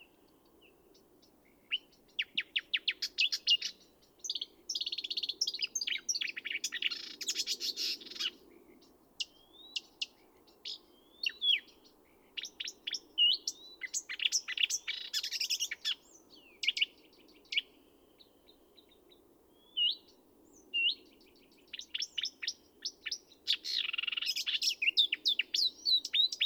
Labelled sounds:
Marsh Warbler (Acrocephalus palustris)
- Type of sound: song